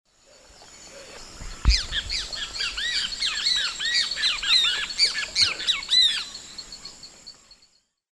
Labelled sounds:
Great Kiskadee (Pitangus sulphuratus)
- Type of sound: alarm call
- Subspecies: sulphuratus
- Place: Orellana: Laguna Añangu ('Napo Wildlife Center'), s-bank Río Napo, Ecuador
- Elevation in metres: 230